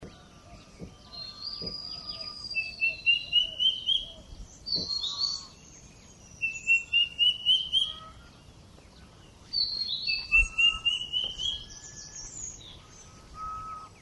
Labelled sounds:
Square-tailed Drongo-Cuckoo (Surniculus lugubris)
- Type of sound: call
- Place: Tashiding, West Sikkim, India
- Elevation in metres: 1400
- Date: 2016-05-07 06:12